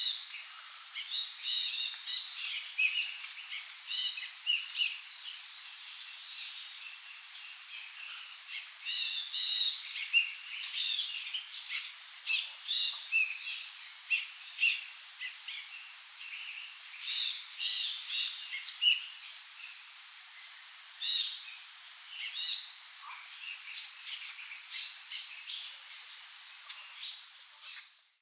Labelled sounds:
Cinereous Bulbul (Hemixos cinereus)
- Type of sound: call
- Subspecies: cinereus
- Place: Dairy Farm Nature Park, Singapore
- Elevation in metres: 50
- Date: 2021-11-26 09:00